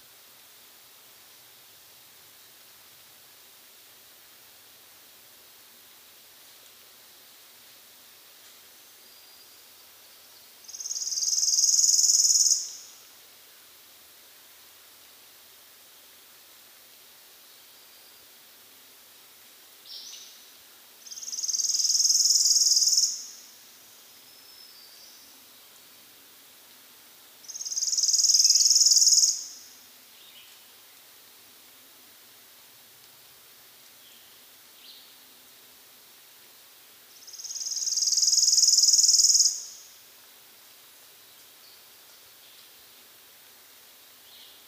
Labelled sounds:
Worm-eating Warbler (Helmitheros vermivorum)